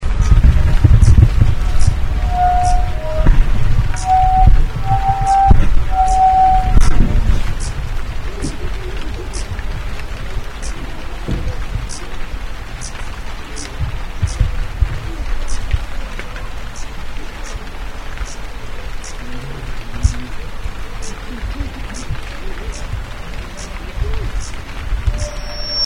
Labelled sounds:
Steely-vented Hummingbird (Saucerottia saucerottei)
- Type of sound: song
- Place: San Bernardo (Cundinamarca), Colombia
- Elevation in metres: 2500
- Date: 2008-08-03 10:36